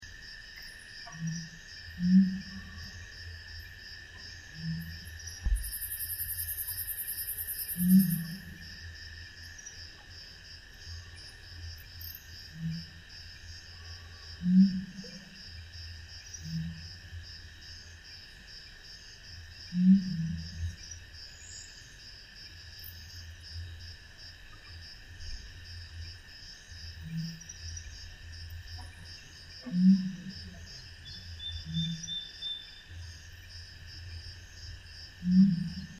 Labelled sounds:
Pel's Fishing Owl (Scotopelia peli)
- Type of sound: call
- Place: South Luangwa National Park Lodge, Zambia
- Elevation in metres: 510
- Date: 2008-02-22 20:45